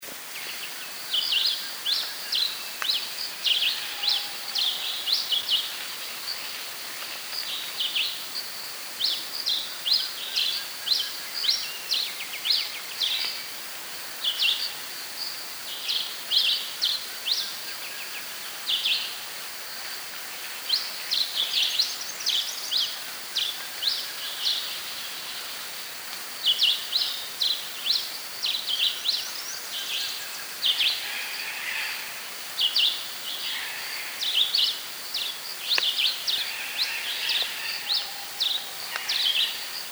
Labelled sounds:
Grey Pileated Finch (Coryphospingus pileatus)
- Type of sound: song
- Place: Reserva Biológica de Sooretama, ES, Brazil
- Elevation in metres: 90
- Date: 1998-10-30 07:20
- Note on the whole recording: humid lowland forest - on top of 25m high tree